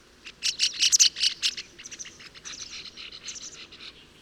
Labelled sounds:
Red-billed Starling (Spodiopsar sericeus)
- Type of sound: call
- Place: Dongyin Vegetable Garden, Taiwan
- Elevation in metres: 20
- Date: 2021-04-17 09:30